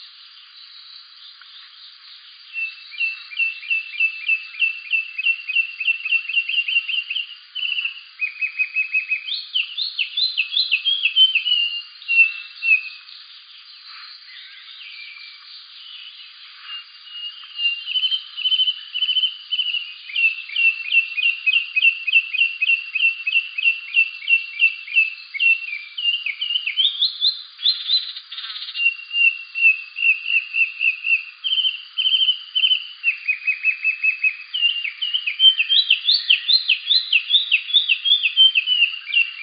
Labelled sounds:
Bearded Scrub Robin (Cercotrichas quadrivirgata)
- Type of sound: song
- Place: Mbatamila, Mecula, Niassa, Mozambique
- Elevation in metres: 650
- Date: 2016-12-09 06:18